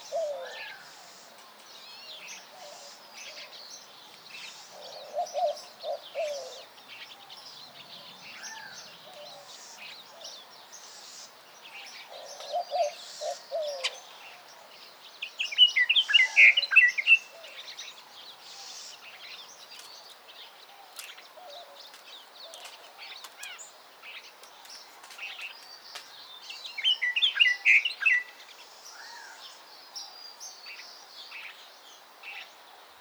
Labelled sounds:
Scott's Oriole (Icterus parisorum)
- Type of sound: song